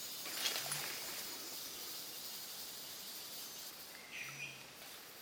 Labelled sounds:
Amazonian Umbrellabird (Cephalopterus ornatus)
- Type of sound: call
- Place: Sinop, Cascalheiras - Mato Grosso, Brazil
- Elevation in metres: 340
- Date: 2022-09-22 11:09